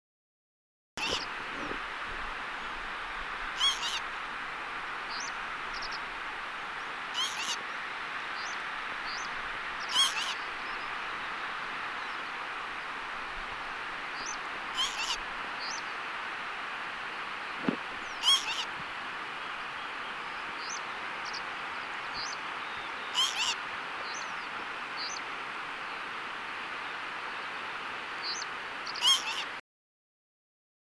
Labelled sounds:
Northern Lapwing (Vanellus vanellus)
- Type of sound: call
- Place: eBird hotspot Søren Jessens Sand, Fanø, Denmark
- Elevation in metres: 0
- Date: 2022-05-18 17:00